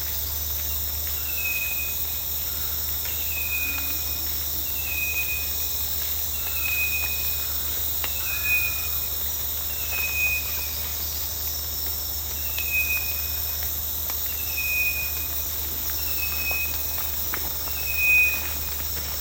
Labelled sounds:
Striped Wren-Babbler (Kenopia striata)
- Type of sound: call
- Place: Lahad Datu District (near Borneo Rainforest Lodge), Bahagian Tawau, Sabah, Malaysia
- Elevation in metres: 180
- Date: 2022-11-11 07:19
- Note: No filtering or other modification to recording